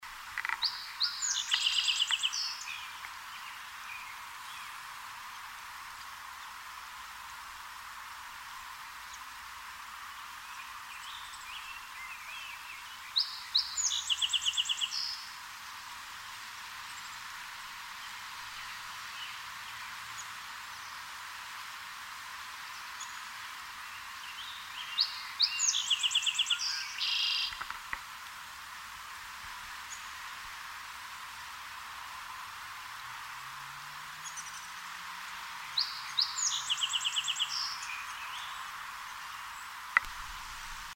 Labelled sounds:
Song Sparrow (Melospiza melodia)
- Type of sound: song
- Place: Bloomer Park, Oakland County, Michigan, United States
- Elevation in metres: 220
- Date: 2015-06-12
- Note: In the afternoon Editing: High-pass filter, cutoff frequency 1kHz, some amplification. Equipment: Olympus WS-822 digital recorder with Audio-technica ATR 6550 shotgun